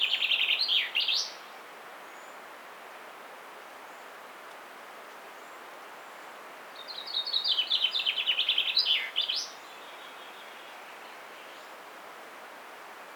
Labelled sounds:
Common Chaffinch (Fringilla coelebs)
- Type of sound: song